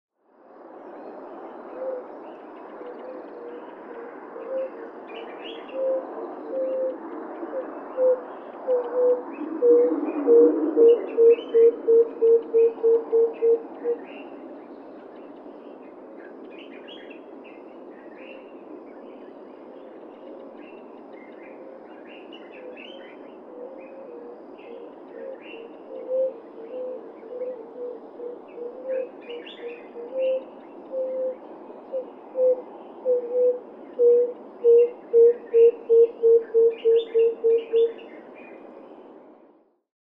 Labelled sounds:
Emerald-spotted Wood Dove (Turtur chalcospilos)
- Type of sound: song
- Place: Mutanda Nature Lodge, North-Western province, Zambia
- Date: 2019-09-16 06:00